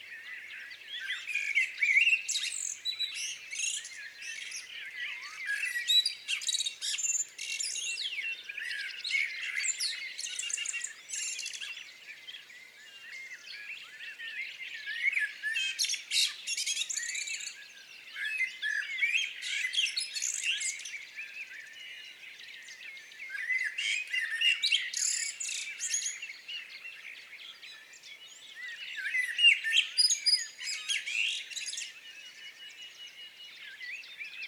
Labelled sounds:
Common Blackbird (Turdus merula)
- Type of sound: song